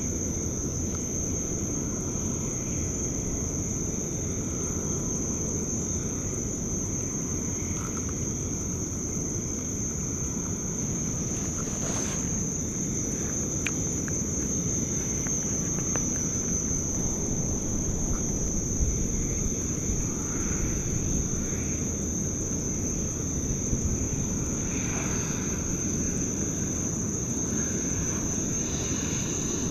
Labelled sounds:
Silver-Bell Cricket (Gryllodinus kerkennensis)
- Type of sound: calling song